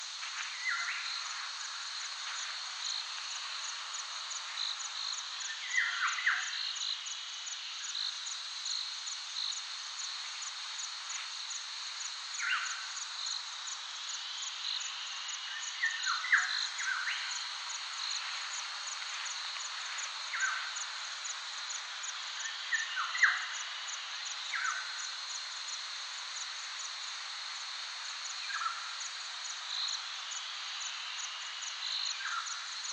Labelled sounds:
Green-headed Oriole (Oriolus chlorocephalus)
- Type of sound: song
- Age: adult
- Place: Main Gate, Shimba Hills NR, Kwale County, Kenya
- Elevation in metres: 400
- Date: 2019-12-10 07:17
- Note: Recorded on iPhone 5s; amplified, high and low-pass filters applied to reduce traffic and background insect noise